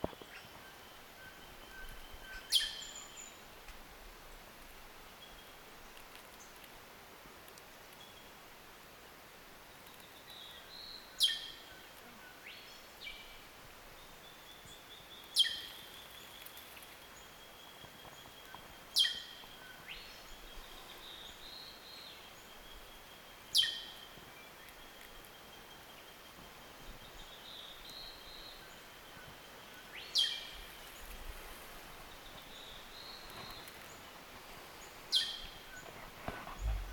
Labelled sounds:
Crescent Honeyeater (Phylidonyris pyrrhopterus)
- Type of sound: song
- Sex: male
- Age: adult
- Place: Lerderderg, Hepburn Shire, Victoria, Australia
- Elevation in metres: 700
- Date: 2019-12-07 12:00
- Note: Bird calling high from tree in tall well vegetated eucalyptus forest